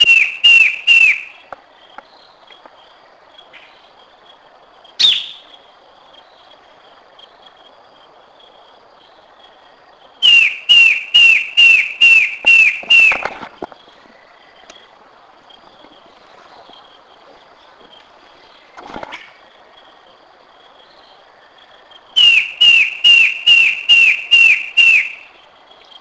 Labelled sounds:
Blue-lored Antbird (Percnostola immaculata)
- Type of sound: call, song
- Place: San Isidro - Andes, Venezuela
- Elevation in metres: 1500